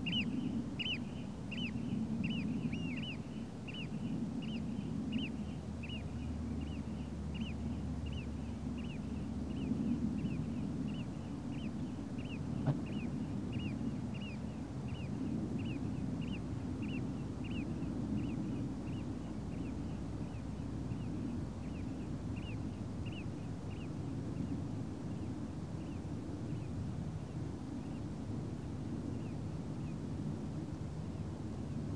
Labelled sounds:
Eurasian Oystercatcher (Haematopus ostralegus)
- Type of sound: nocturnal flight call